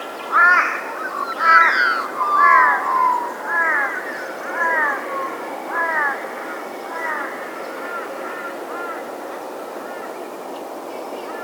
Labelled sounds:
Torresian Crow (Corvus orru)
- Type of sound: call
- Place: Mooloolah River NP, Sippy Downs, Queensland, Australia
- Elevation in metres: 10
- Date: 2015-07-08 07:01